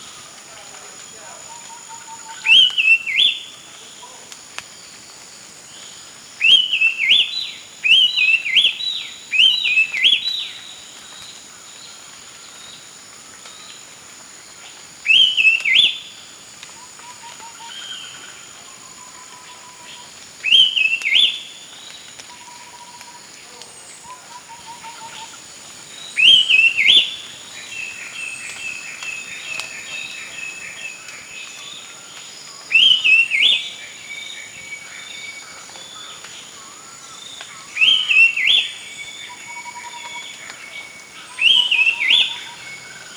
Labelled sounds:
White-chested Babbler (Pellorneum rostratum)
- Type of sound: song
- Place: Sandakan District (near Sandakan), Bahagian Sandakan, Sabah, Malaysia
- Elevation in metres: 60
- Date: 1982-12-20 08:00